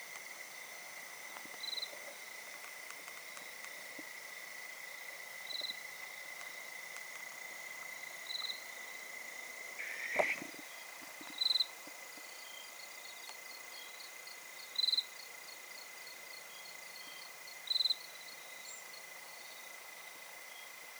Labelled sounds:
American Barn Owl (Tyto furcata)
- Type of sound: call